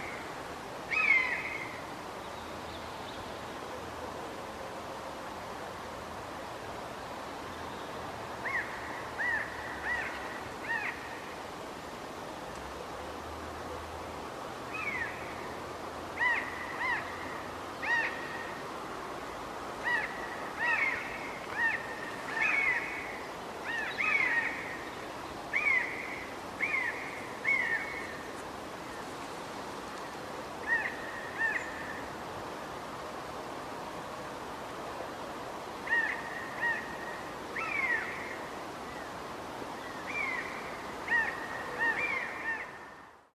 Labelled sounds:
Common Buzzard (Buteo buteo)
- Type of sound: call